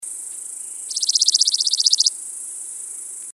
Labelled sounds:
Dark-eyed Junco (Junco hyemalis)
- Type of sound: song
- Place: Carman Valley, Sierra County, California, United States
- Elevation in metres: 1500
- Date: 2000-06-14 09:47
- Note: High in conifers. Probably same individual as in XC381584